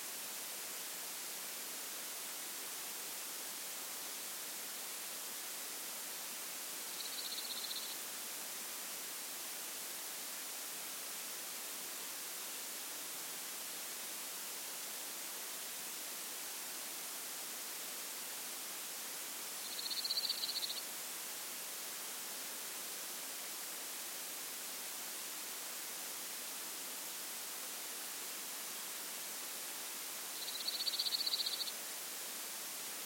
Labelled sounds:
Cirl Bunting (Emberiza cirlus)
- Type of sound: song